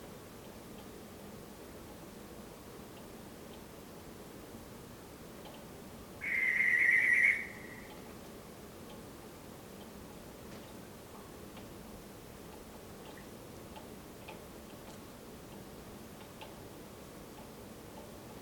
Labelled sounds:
Western Barn Owl (Tyto alba)
- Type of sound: nocturnal flight call
- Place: Nijmegen, Nijmegen, Gelderland, Netherlands
- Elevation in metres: 10
- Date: 2023-05-09 02:30